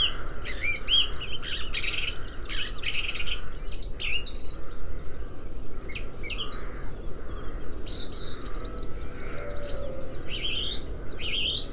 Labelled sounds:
Song Thrush (Turdus philomelos)